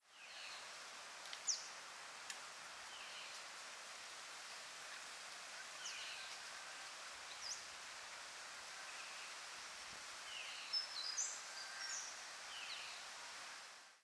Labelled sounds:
Mistletoebird (Dicaeum hirundinaceum)
- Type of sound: call
- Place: Cape Tribulation, Douglas Shire, Queensland, Australia
- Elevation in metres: 20
- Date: 2017-07-23 10:30
- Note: Used high pass filter; recorded from the Dubuji boardwalk; could not work out its identity